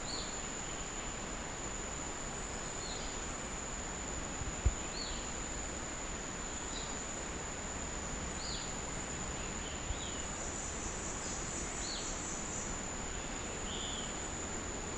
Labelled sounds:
Caribbean Elaenia (Elaenia martinica)
- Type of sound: song
- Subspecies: martinica
- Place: D-Smart Farm, Corona Estate, Corona, Dominica
- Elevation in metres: 550
- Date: 2016-06-14 09:20
- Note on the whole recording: Individual singing high in a tree edging a forest clearing